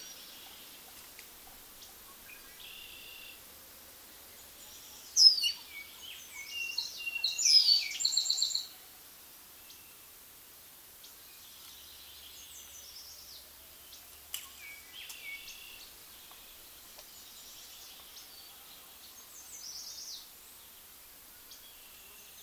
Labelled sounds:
Red-winged Blackbird (Agelaius phoeniceus)